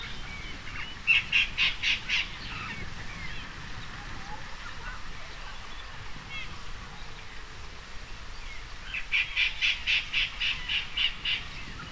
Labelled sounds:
White-fronted Amazon (Amazona albifrons)